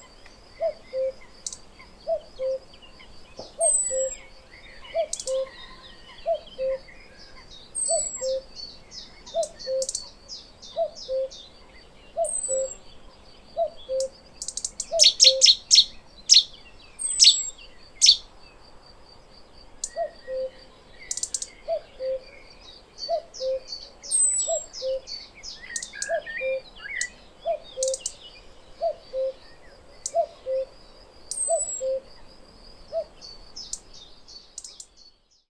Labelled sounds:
Common Cuckoo (Cuculus canorus)
- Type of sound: song